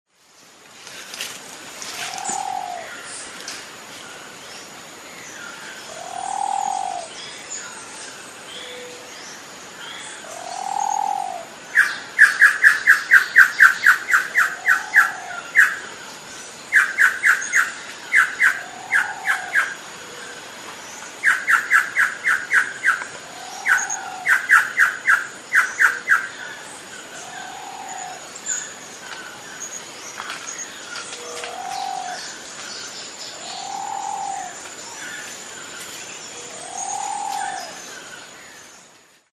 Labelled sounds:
Plumbeous Pigeon (Patagioenas plumbea)
- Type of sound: call
- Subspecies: chapmani
- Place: Hacienda La Clementina, Los Ríos, Ecuador
- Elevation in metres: 20
- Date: 2011-07-05 16:00